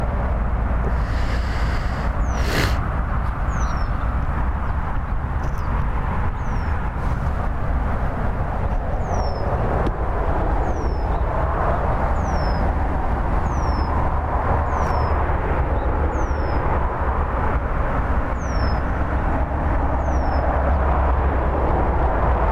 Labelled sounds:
Eurasian Penduline Tit (Remiz pendulinus)
- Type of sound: call
- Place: Arrondissement de Liège (near Oupeye), Liege, Wallonia, Belgium
- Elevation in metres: 50
- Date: 2022-10-15 14:00
- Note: Oiseaux en halte migratoire